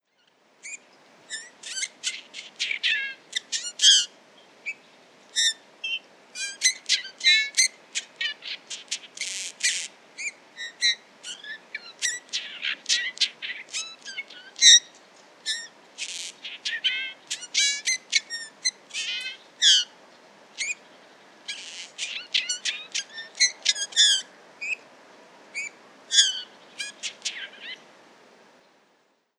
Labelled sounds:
Eurasian Bullfinch (Pyrrhula pyrrhula)
- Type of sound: song
- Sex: male
- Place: Baggböle, Umeå, Västerbottens län, Sweden
- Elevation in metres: 10
- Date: 2022-01-13 13:00